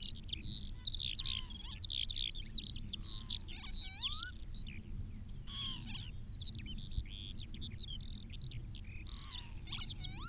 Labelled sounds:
Northern Lapwing (Vanellus vanellus)